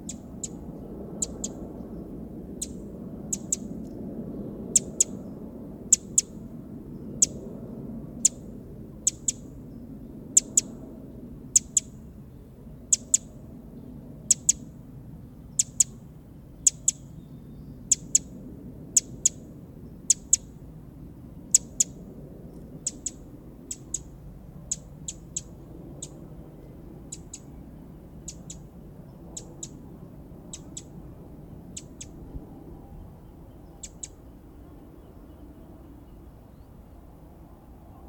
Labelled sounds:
Pacific Wren (Troglodytes pacificus)
- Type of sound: call